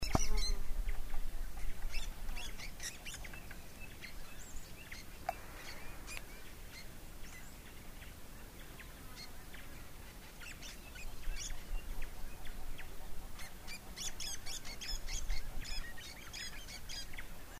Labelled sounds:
Black-capped Social Weaver (Pseudonigrita cabanisi)
- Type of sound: song
- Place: Road Negele-Mega, Ethiopia
- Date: 2009-10-21
- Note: poor quality